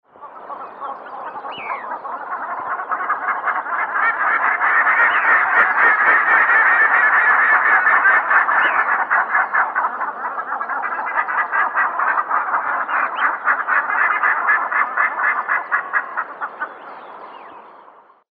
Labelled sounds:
Black-faced Ibis (Theristicus melanopis)
- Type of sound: song
- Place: Torres del Paine, XII Region, Chile
- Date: 2002-11-12